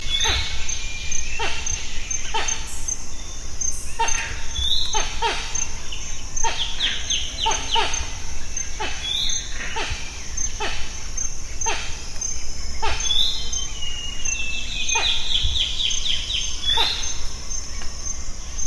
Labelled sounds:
Wrinkled Hornbill (Rhabdotorrhinus corrugatus)
- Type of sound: call
- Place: Sumay, Tebo Regency, Jambi, Indonesia
- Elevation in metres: 110
- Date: 2015-06-26 07:14